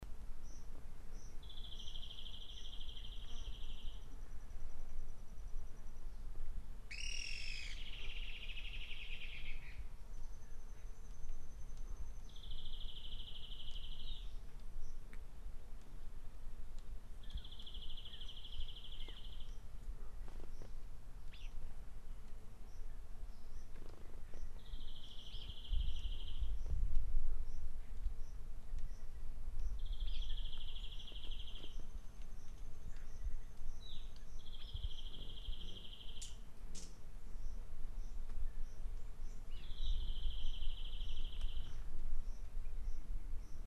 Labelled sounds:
Trilling Gnatwren (Ramphocaenus melanurus)
- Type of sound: song
- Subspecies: pallidus
- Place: Finca Ramírez, vereda Ayacucho, San Cayetano, Norte de Santander, Colombia
- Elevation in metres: 550
- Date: 2009-12-20 05:30
- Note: BSA 769